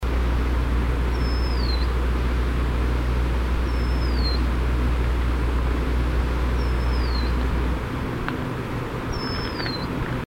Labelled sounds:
Band-winged Nightjar (Systellura longirostris)
- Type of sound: song
- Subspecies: ruficervix
- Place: Napo: Laguna Papallacta, Ecuador
- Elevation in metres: 3400
- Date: 1992-06-12 18:40